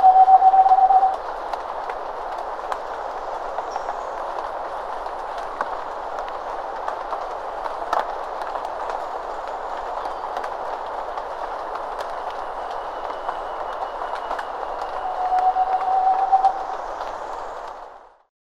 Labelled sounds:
Moustached Antpitta (Grallaria alleni)
- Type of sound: song